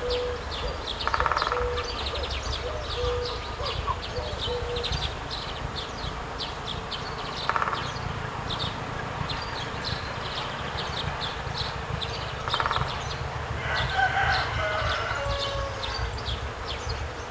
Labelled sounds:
Great Spotted Woodpecker (Dendrocopos major)
- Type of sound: drumming